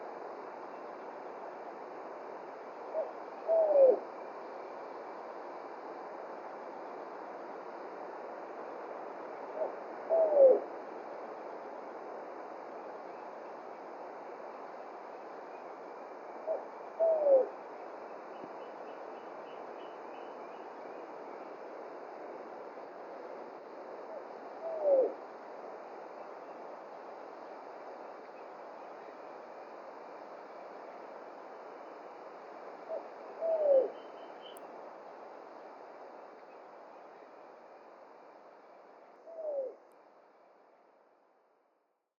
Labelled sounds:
Northern White-faced Owl (Ptilopsis leucotis)
- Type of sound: song